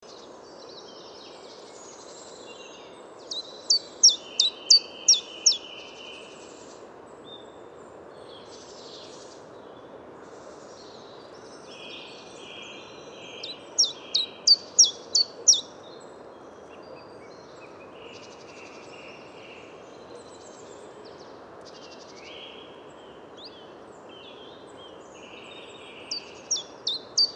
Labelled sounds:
Common Chiffchaff (Phylloscopus collybita)
- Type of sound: song
- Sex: male
- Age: adult
- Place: Bois de Vincennes, Paris, Île-de-France, France
- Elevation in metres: 60
- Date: 2020-03-08 09:00